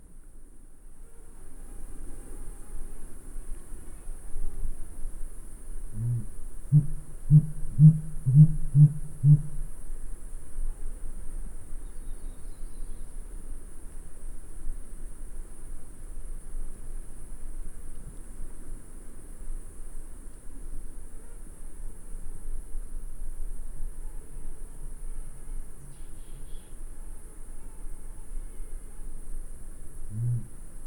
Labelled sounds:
Sooty Grouse (Dendragapus fuliginosus)
- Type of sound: booming hoots
- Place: May Lake, Yosemite NP, California, United States
- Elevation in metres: 2700
- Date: 2008-07-01 08:19
- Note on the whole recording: Male continues his displays while clambering about in the mid-level branches of a conifer